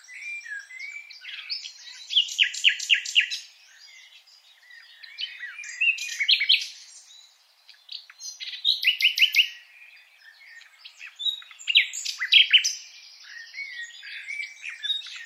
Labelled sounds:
Common Nightingale (Luscinia megarhynchos)
- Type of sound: song